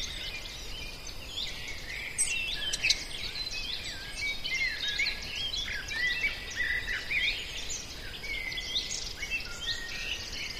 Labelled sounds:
Eurasian Blackcap (Sylvia atricapilla)
- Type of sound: song